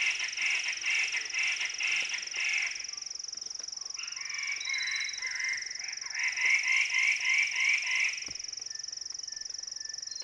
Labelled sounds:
Standardwing (Semioptera wallacii)
- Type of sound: song